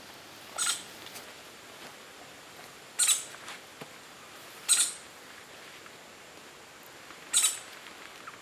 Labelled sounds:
Crimson-crested Woodpecker (Campephilus melanoleucos)
- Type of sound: song
- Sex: male
- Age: adult
- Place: Caturaí-Goiás Rio dos peixes, Brazil
- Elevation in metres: 700
- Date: 2023-05-25 9:27
- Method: in the hand